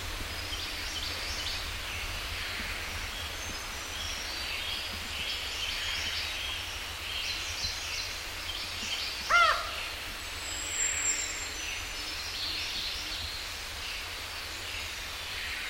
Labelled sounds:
Spot-tailed Sparrowhawk (Accipiter trinotatus)
- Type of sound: call